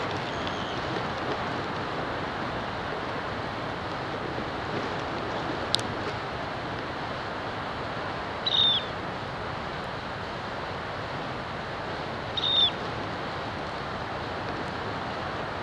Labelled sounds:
Dunlin (Calidris alpina)
- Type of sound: nocturnal flight call
- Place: Cost ar Reun, Ouessant, Finistère, Bretagne, France
- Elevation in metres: 20
- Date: 2019-09-23 01:00